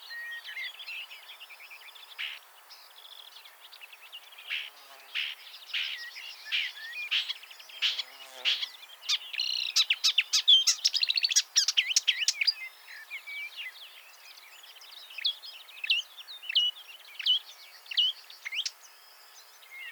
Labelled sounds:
Marsh Warbler (Acrocephalus palustris)